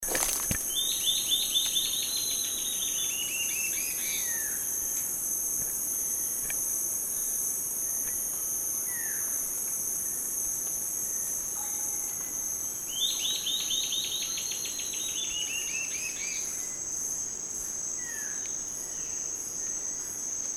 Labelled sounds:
White-cheeked Antbird (Gymnopithys leucaspis)
- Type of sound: song
- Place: Reserva Natural La Isla Escondida, Orito, Putumayo, Colombia
- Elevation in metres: 850
- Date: 2018-02-17 17:30